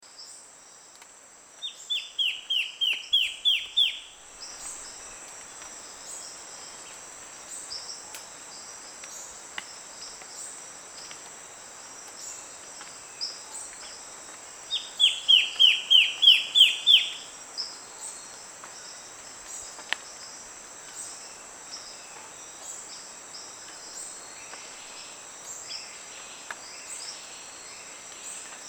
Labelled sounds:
Stub-tailed Antbird (Sipia berlepschi)
- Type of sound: call, song
- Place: Buenaventura, Valle del Cauca, Colombia
- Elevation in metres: 100
- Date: 2017-09-01 06:00
- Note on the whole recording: song of a male, female calling in background